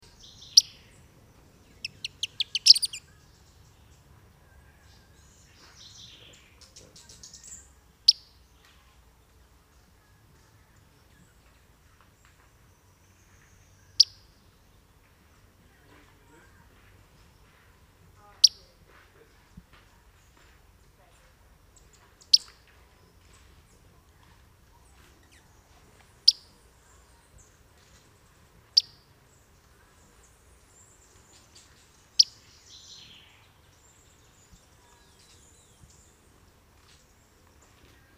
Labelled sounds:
Snowy-throated Kingbird (Tyrannus niveigularis)
- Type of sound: call, song
- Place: Milpe, Pichincha, Ecuador
- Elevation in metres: 1200
- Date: 2010-09-08 11:40